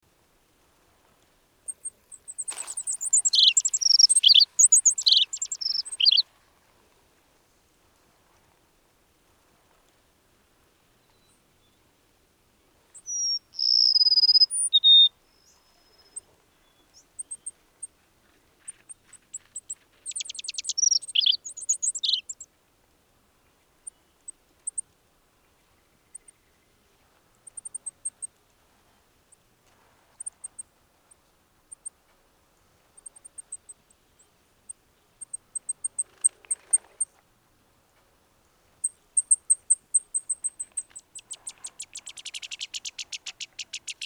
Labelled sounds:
Cassin's Sparrow (Peucaea cassinii)
- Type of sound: call, song
- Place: Caddoa, Bent Co., Colorado, United States
- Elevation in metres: 1200
- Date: 2014-04-27 08:00
- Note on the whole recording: response to playback. Alternate song, one primary song, and lots of calls given from a bird that was mostly perched on or near the ground in rolling sandsage and yucca covered shortgrass prairie. Some of the calls were given in flight, but none of the songs were. Note especially the series of lower-pitched harsh calls at 0:41